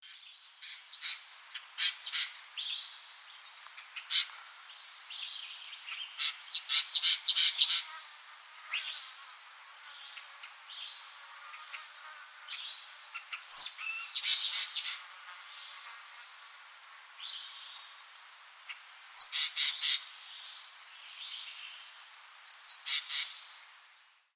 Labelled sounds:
Southern Black Tit (Melaniparus niger)
- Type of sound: call
- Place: Salem, Eastern Cape, South Africa
- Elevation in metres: 240
- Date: 2016-07-09 12:14